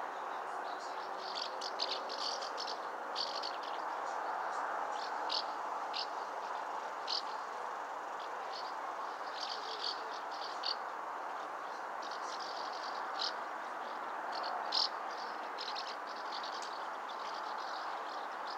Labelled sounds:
Common House Martin (Delichon urbicum)
- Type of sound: flight call